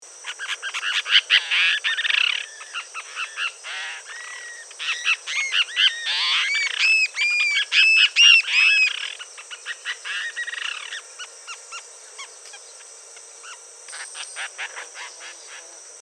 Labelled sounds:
Bronzy Jacamar (Galbula leucogastra)
- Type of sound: call, song
- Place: Cristalino Jungle Lodge, MT, Brazil
- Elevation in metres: 250
- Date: 2009-09-09 15:30
- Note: calls and some song from a group of four birds